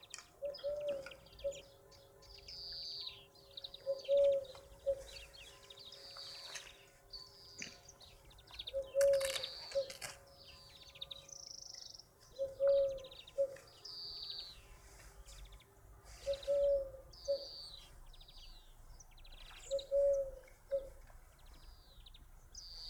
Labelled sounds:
Eurasian Collared Dove (Streptopelia decaocto)
- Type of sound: call
- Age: adult
- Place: Karmilos Hill, Chania, Crete, Decentralized Administration of Crete, Greece
- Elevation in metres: 90
- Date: 2024-01-25 08:29